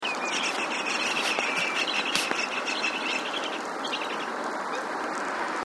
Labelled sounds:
White-throated Kingfisher (Halcyon smyrnensis)
- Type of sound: call
- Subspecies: smyrnensis
- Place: HaGalil HaElyon, North District, Israel
- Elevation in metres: 60
- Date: 2013-11-13 15:00